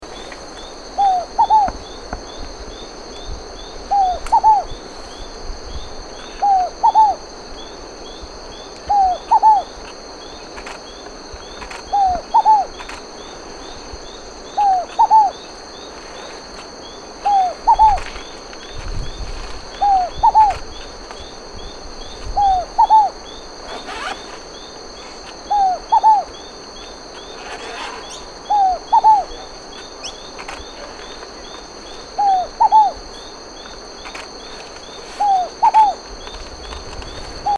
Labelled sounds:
Scaled Dove (Columbina squammata)
- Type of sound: song
- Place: São Roque de Minas, São Roque de Minas, Minas Gerais, Brazil
- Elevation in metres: 850
- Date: 2015-12-19 08:00